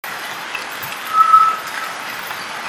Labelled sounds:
Solitary Tinamou (Tinamus solitarius)
- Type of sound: song
- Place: PE Intervales, Ribeirao Grande, São Paulo, Brazil
- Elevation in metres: 950
- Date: 2018-09-12 10:44